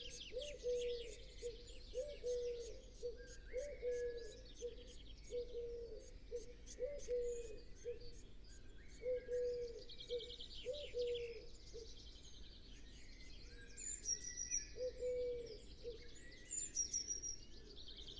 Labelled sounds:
Eurasian Blue Tit (Cyanistes caeruleus)